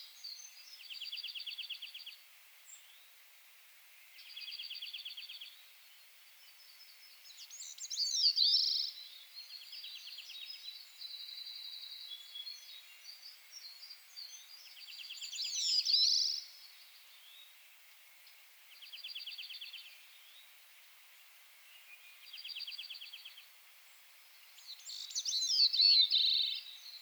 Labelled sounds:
Bicknell's Thrush (Catharus bicknelli)
- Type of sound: song